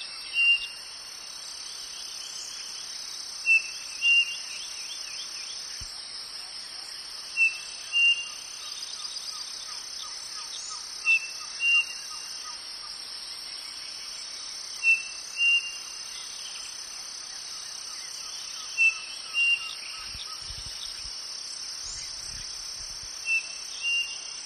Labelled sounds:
Striped Cuckoo (Tapera naevia)
- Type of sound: song